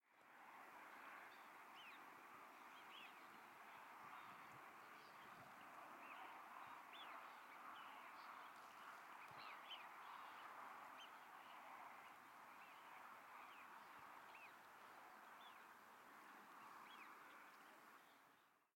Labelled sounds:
Eurasian Wigeon (Mareca penelope)
- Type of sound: call
- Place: Samora Correia, Benavente, Santarém, Portugal
- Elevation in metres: 0
- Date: 2021-12-19 13:00